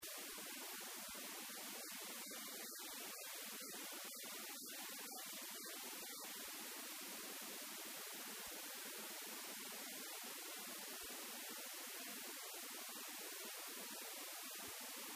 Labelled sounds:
White-backed Stilt (Himantopus melanurus)
- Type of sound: call
- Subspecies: melanurus
- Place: Wetland Batuco, Batuco, Región Metropolitana, Chile
- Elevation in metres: 600
- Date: 2010-06-08 11:15
- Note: Tagua